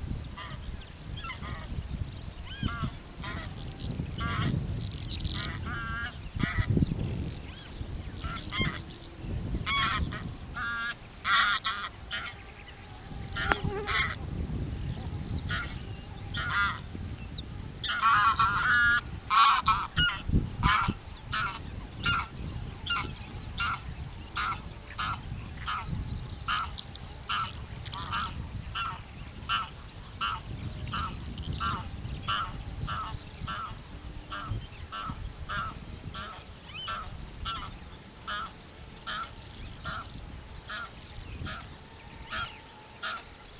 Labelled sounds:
Greylag Goose (Anser anser)
- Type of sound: flight call